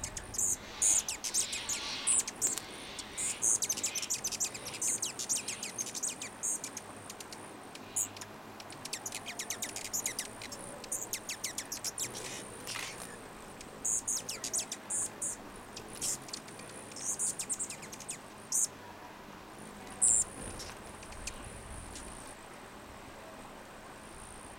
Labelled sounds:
Rufous Hummingbird (Selasphorus rufus)
- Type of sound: song